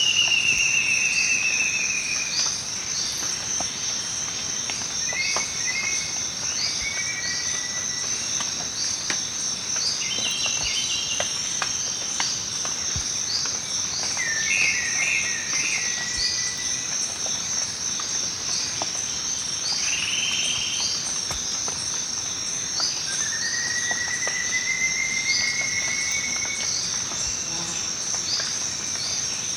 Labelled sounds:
Lawrence's Thrush (Turdus lawrencii)
- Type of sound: song
- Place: Pastaza: Churunalpi, 5 km N Canelos, Ecuador
- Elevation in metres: 600
- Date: 1996-09-15